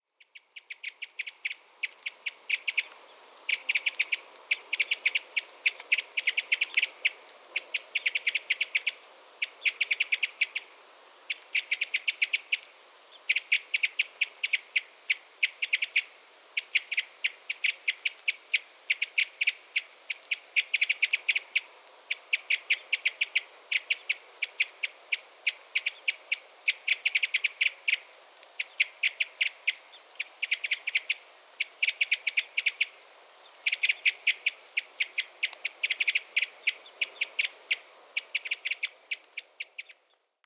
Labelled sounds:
Parrot Crossbill (Loxia pytyopsittacus)
- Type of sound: alarm call
- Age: juvenile
- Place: Levanger, Nord-Trøndelag, Norway
- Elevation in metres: 260
- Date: 2017-04-26 07:00